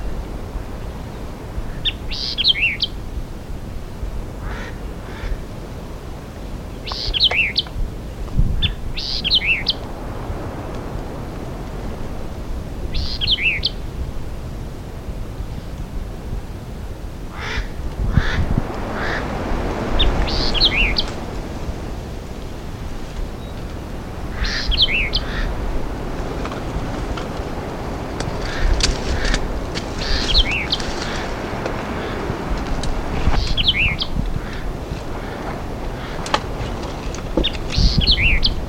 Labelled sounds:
White-eyed Vireo (Vireo griseus)
- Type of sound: song